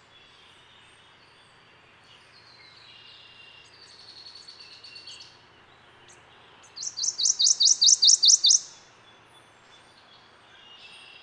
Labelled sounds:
Prothonotary Warbler (Protonotaria citrea)